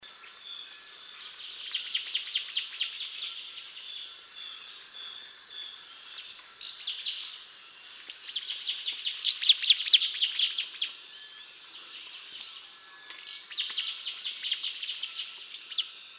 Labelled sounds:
Yellow-green Grosbeak (Caryothraustes canadensis)
- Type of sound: song
- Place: 10km southeast of Borba, AM, Brazil
- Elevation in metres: 40
- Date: 2004-08-14 06:12
- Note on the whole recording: terra firme forest - natural sound of flock in canopy